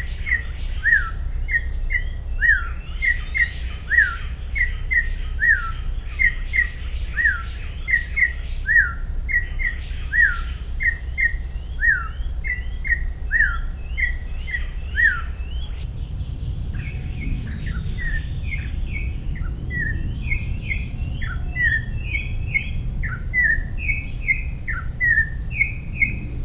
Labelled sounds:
Yellow-tailed Oriole (Icterus mesomelas)
- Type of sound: song